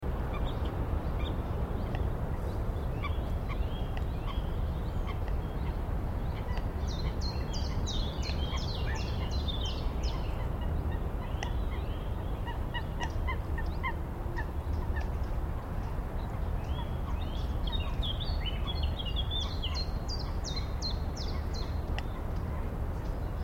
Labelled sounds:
Common Chiffchaff (Phylloscopus collybita)
- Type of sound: song
- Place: Joyeux, Ain, Auvergne-Rhône-Alpes, France
- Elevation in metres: 280
- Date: 2019-04-14 09:30